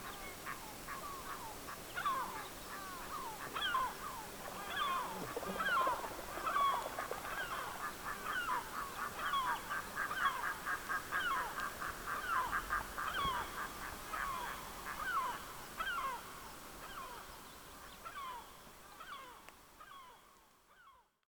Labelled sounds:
Red-throated Loon (Gavia stellata)